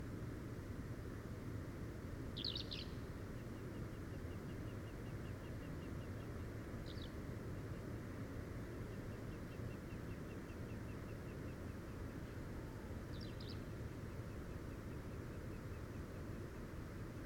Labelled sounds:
Eurasian Skylark (Alauda arvensis)
- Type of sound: nocturnal flight call
- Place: Saint-Junien, Haute-Vienne, Nouvelle-Aquitaine, France
- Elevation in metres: 220
- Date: 2021-10-10 02:36